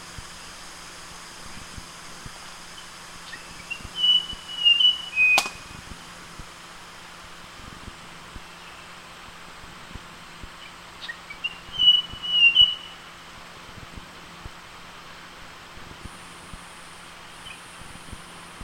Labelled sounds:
Northern Fantail (Rhipidura rufiventris)